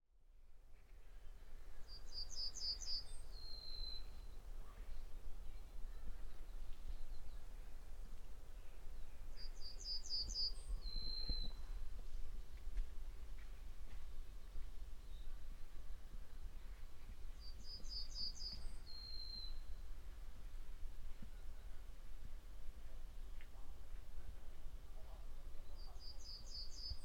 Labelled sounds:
Pine Bunting (Emberiza leucocephalos)
- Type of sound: song
- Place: Shchuchinskiy, Burabay District, Akmola Province, Kazakhstan
- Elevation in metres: 400
- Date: 2022-07-10 08:30